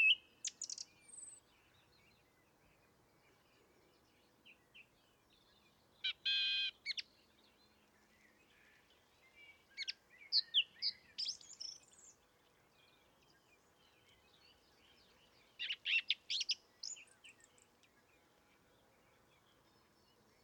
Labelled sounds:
Song Thrush (Turdus philomelos)
- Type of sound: song